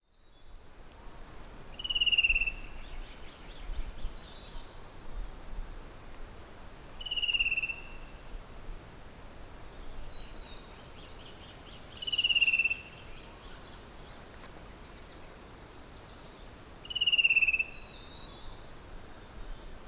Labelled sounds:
Chestnut-breasted Cuckoo (Cacomantis castaneiventris)
- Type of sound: call
- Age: adult
- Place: Herberton, Tablelands Regional, Queensland, Australia
- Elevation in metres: 900
- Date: 2017-08-23 10:30
- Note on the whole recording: Recorded in the Herberton National Park, Lloyd Nielsen trip